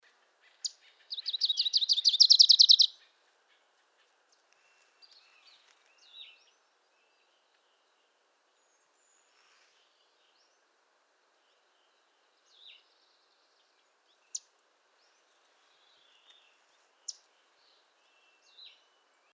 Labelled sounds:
Grace's Warbler (Setophaga graciae)
- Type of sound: call, song
- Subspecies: graciae
- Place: Mesa El Campanero, Yécora, Sonora, Mexico
- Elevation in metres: 2100
- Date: 2018-05-16 06:32